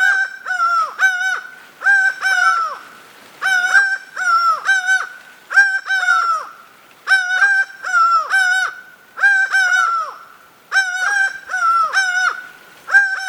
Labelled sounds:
Laughing Falcon (Herpetotheres cachinnans)
- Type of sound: song